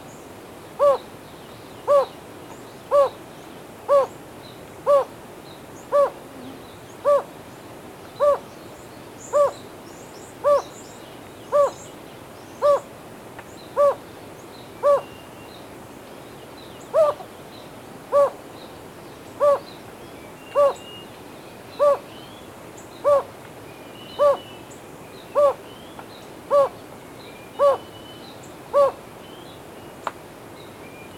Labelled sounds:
Jocotoco Antpitta (Grallaria ridgelyi)